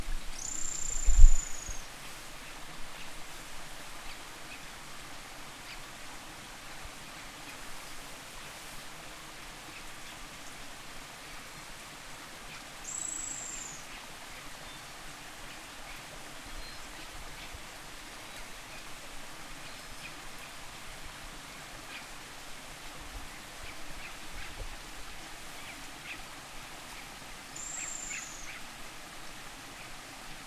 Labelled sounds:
Spotted Barbtail (Premnoplex brunnescens)
- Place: Pardo Miguel, Rioja, San Martín, Peru
- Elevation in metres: 1900
- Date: 2021-12-14 16:00